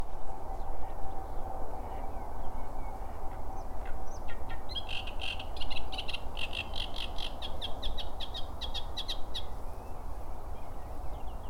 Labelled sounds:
Great Reed Warbler (Acrocephalus arundinaceus)
- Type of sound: song
- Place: Great Britain (near Sutton on Trent), Nottinghamshire, England, United Kingdom
- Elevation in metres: 10
- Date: 2021-06-15 19:30